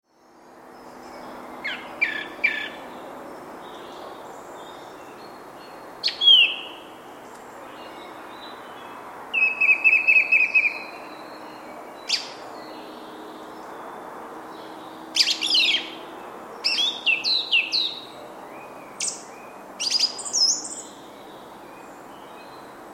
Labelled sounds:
Song Thrush (Turdus philomelos)
- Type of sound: song
- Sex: male
- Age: adult
- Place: Veiga da Cruz, Brañas de Laíño, Dodro, A Coruña, Galicia, Spain
- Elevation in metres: 0
- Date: 2022-01-07 17:30
- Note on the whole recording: Varied repertoire of phrases of a song thrush perched in an alder. HPF 350 Hz